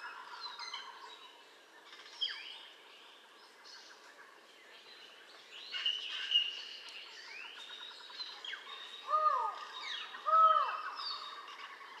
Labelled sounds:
Collared Forest Falcon (Micrastur semitorquatus)
- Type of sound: call